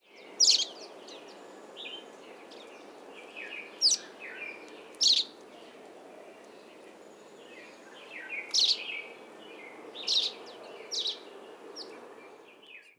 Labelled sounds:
Mauritius Grey White-eye (Zosterops mauritianus)
- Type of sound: call
- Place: Alexandra Falls, Black River Gorges National Park, Savanne District, Mauritius
- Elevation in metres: 700
- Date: 2017-10-03 10:20